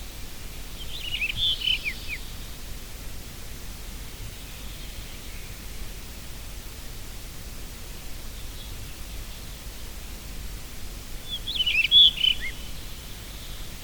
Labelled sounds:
Blue Rock Thrush (Monticola solitarius)
- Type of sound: song